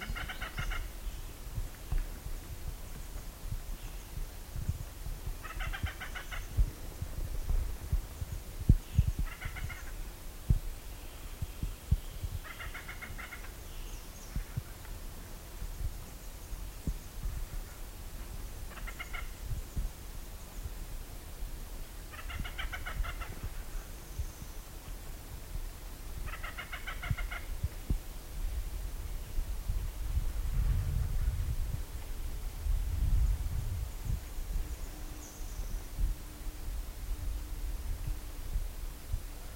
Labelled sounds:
Acorn Woodpecker (Melanerpes formicivorus)
- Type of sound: song